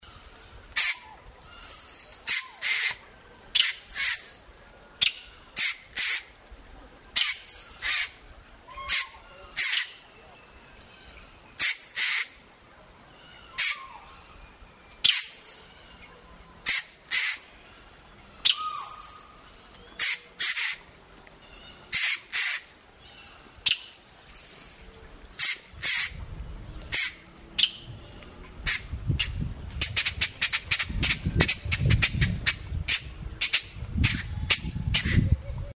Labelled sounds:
Fasciated Wren (Campylorhynchus fasciatus)
- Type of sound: call, song
- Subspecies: pallescens
- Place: Parque Nacional Machalilla, Manabí, Ecuador
- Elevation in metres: 60
- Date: 2012-07-25 08:00